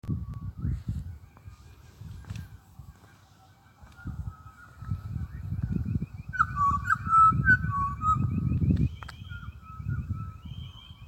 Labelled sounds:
Pied Butcherbird (Cracticus nigrogularis)
- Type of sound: call
- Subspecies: nigrogularis
- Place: Aspley, Brisbane City, Queensland, Australia
- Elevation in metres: 30
- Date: 2019-08-31 05:30